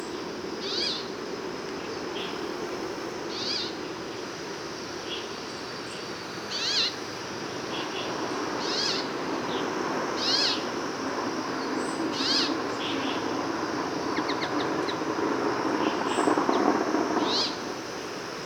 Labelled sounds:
Brambling (Fringilla montifringilla)
- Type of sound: call
- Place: Dongyin Nursery, Taiwan
- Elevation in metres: 20
- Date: 2021-04-15 16:00
- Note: Unknown single-note calls